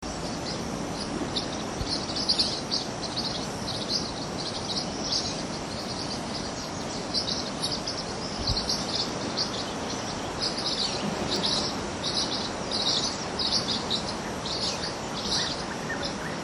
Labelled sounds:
Spectacled Parrotlet (Forpus conspicillatus)
- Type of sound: call
- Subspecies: metae
- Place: San Gil, Santander, Colombia
- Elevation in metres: 1110
- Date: 2006-08-31 8:43